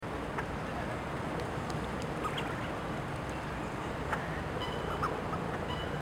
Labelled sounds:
Tufted Duck (Aythya fuligula)
- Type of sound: call
- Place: London Borough of Haringey (near London), Greater London, England, United Kingdom
- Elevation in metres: 50
- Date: 2018-01-23 14:00
- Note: Several birds on a lake in a park